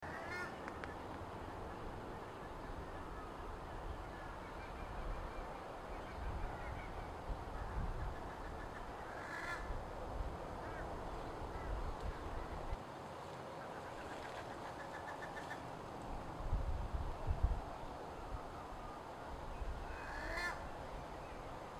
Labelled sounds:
Maned Duck (Chenonetta jubata)
- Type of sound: call
- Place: Tweed Heads South, New South Wales, Australia
- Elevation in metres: 0
- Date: 2013-07-02 08:00
- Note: A female calling from a tree branch